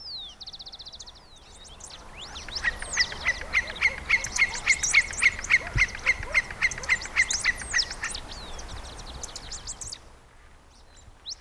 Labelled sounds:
Campo Flicker (Colaptes campestris)
- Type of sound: song
- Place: Mina Clavero, Córdoba, Argentina
- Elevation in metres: 900
- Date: 2021-10-09 08:30